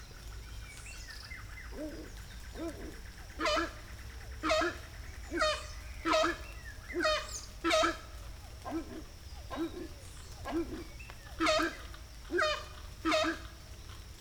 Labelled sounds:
Horned Screamer (Anhima cornuta)
- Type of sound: song
- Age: adult
- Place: Embrapa Arroz-Feijão, Goianira, Goiás, Brazil
- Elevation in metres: 750
- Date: 2022-12-30 9:15
- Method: in the hand